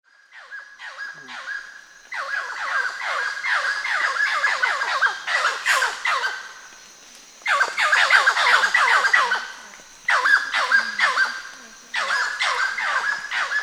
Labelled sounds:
Red-browed Amazon (Amazona rhodocorytha)
- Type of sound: canto
- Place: RPPN Estação Veracel, Porto Seguro-BA, Bahia, Brazil
- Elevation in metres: 80
- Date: 2017-06-29 08:05